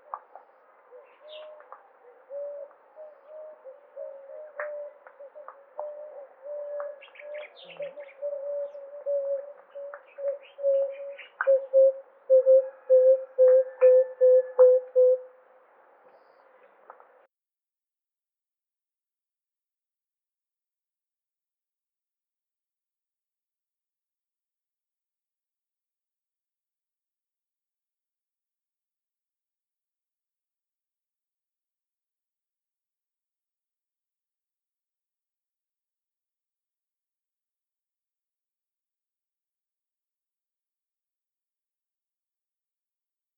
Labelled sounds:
Black-billed Wood Dove (Turtur abyssinicus)
- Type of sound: song